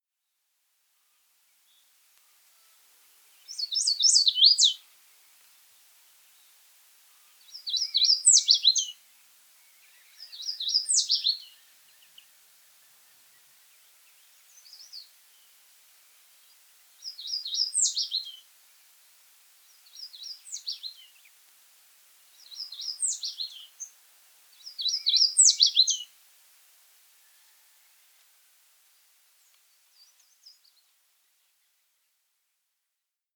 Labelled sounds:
Mangrove Warbler (Setophaga petechia)
- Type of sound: song
- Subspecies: rufopileata
- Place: Lake Goto, Bonaire, Netherlands
- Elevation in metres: 10
- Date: 2021-08-02 11:51